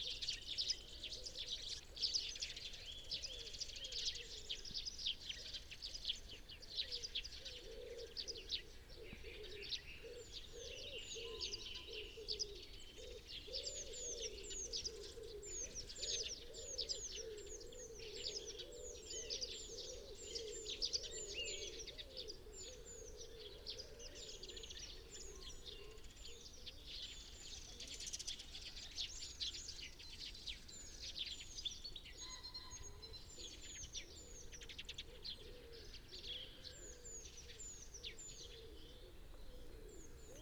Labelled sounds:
Eurasian Tree Sparrow (Passer montanus)
- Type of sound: call